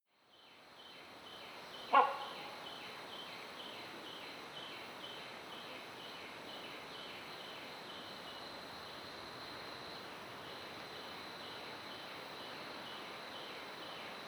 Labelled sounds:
Rhinoceros Hornbill (Buceros rhinoceros)
- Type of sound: song
- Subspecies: borneoensis
- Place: Rainforest Discovery Centre, Sandakan, Sabah, Malaysia
- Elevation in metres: 50
- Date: 2017-12-24 09:54